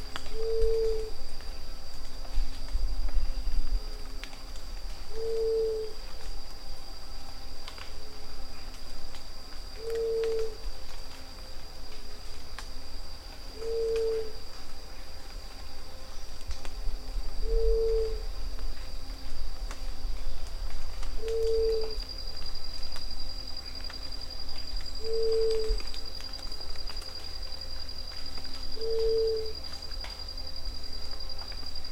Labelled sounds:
Grey-fronted Dove (Leptotila rufaxilla)
- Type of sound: song